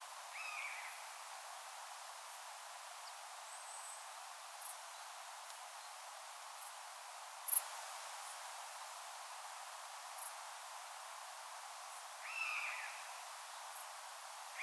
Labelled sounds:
Common Buzzard (Buteo buteo)
- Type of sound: alarm call
- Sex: female
- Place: Augsburg, Siebentischwald, Siebenbrunner Quellflur (north), Germany
- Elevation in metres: 500
- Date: 2014-08-30 07:30
- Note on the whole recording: in mixed forest - sound was for 2 hours trapped